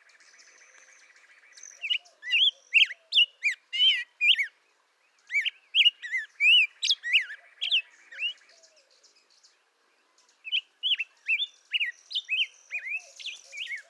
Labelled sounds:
Black-headed Grosbeak (Pheucticus melanocephalus)
- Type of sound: song